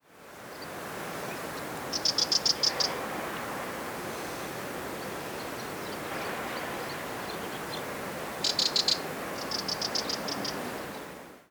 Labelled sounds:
Sardinian Warbler (Curruca melanocephala)
- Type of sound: call
- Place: Cabanas de Tavira (near Tavira), Tavira, Faro, Portugal
- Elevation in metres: 0
- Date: 2020-01-16 16:44
- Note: Recorder: Zoom H1n. Windscreen: Zoom WSU-1 Editing: Audacity (High-pass filter 1250Hz/6dB, sound normalized to -3dB)